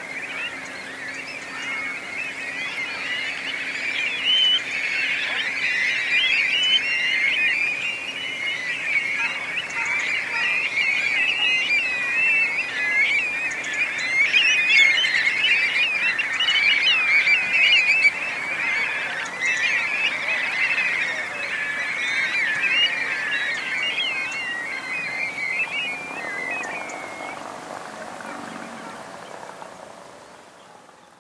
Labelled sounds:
Grey Plover (Pluvialis squatarola)